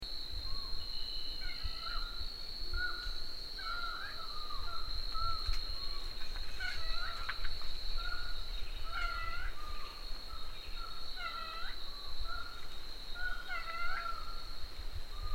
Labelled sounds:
Ruddy Foliage-gleaner (Clibanornis rubiginosus)
- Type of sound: song
- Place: Wildsumaco, 5km NW Guagua Sumaco, Napo, Ecuador
- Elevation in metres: 1430
- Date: 2012-06-12 07:15